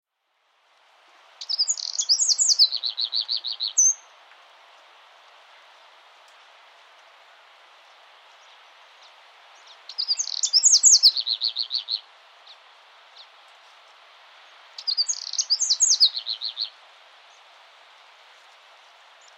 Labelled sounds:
Eurasian Wren (Troglodytes troglodytes)
- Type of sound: song
- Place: Lagoa de Traba, Laxe, Galicia, Spain
- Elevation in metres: 10
- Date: 2023-02-03 14:00